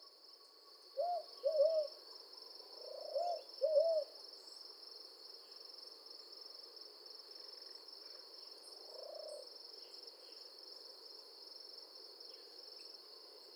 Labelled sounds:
Plumbeous Pigeon (Patagioenas plumbea)
- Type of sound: call, song
- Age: adult
- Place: Sacramento Alto, La Paz, BO, Bolivia
- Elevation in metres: 2500
- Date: 2023-12-24 07:24